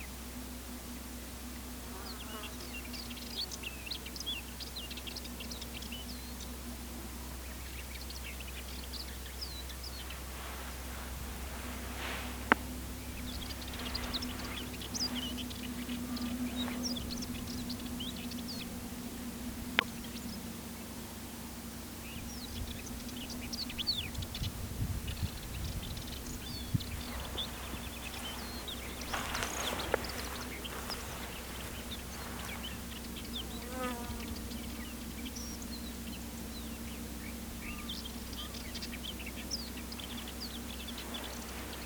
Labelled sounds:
Menetries's Warbler (Curruca mystacea)
- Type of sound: subsong